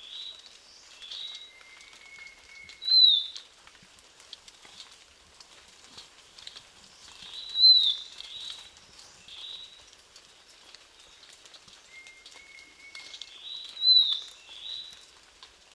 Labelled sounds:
Peruvian Antpitta (Grallaricula peruviana)
- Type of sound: song